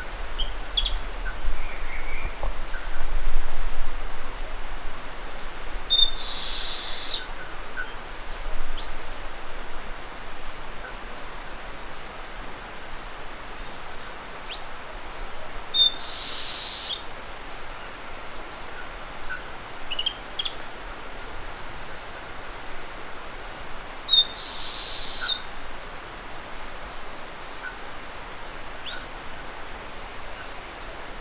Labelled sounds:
Ochre-rumped Antbird (Drymophila ochropyga)
- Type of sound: song